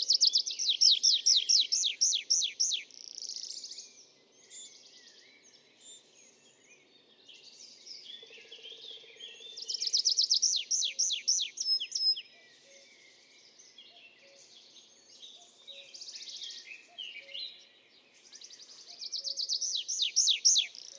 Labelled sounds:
Tree Pipit (Anthus trivialis)
- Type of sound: song